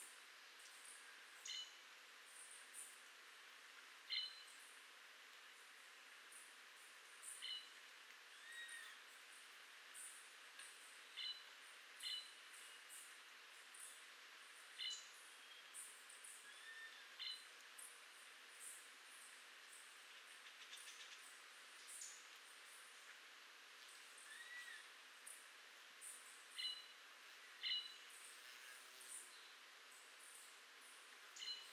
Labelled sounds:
Brown-backed Solitaire (Myadestes occidentalis)
- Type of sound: song